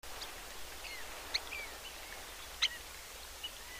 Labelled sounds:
Sanderling (Calidris alba)
- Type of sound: flight call
- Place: salinas de bonanza, sanlúcar de barrameda, cádiz, andalucía, Spain
- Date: 2016-08-07